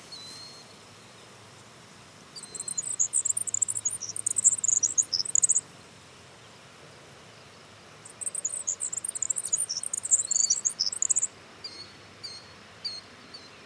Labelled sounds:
Grasshopper Sparrow (Ammodramus savannarum)
- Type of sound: call
- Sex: male
- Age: adult
- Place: Milford Town (near Amherst), Hillsborough County, New Hampshire, United States
- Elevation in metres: 70
- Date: 2021-06-05 14:30
- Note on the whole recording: Twitter call type